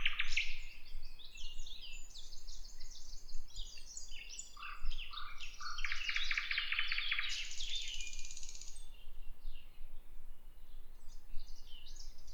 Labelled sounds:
Thrush Nightingale (Luscinia luscinia)
- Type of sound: song